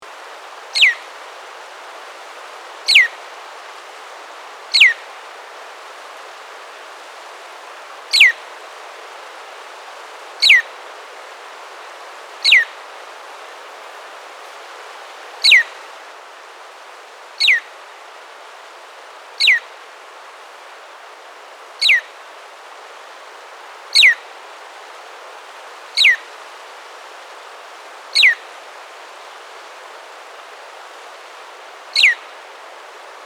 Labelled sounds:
Tawny Antpitta (Grallaria quitensis)
- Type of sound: call
- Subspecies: quitensis
- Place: Laguna Toreadora, Parque Nacional Cajas, Azuay, Ecuador
- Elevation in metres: 3900
- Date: 2007-12-15 07:00